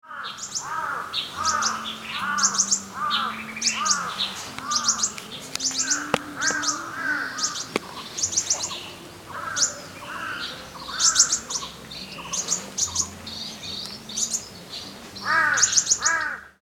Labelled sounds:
Van Hasselt's Sunbird (Leptocoma brasiliana)
- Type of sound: alarm call, call
- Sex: male
- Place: Karimganj, Assam, India
- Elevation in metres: 50
- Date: 2019-01-17 08:21